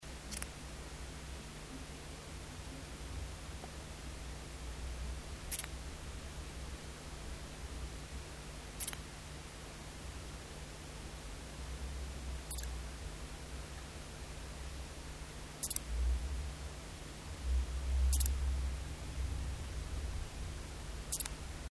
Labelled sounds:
Calabrian Speckled Bush-cricket (Leptophyes calabra)
- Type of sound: song
- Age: adult
- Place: Tiriolo, Provincia di Catanzaro, Calabria, Italy
- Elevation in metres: 800
- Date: 2010-07-23 20:30
- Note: Studio recording of animal collected earlier in July